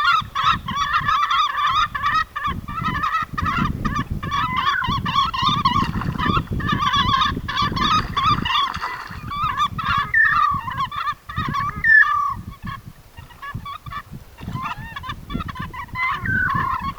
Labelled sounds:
Hooded Grebe (Podiceps gallardoi)
- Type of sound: call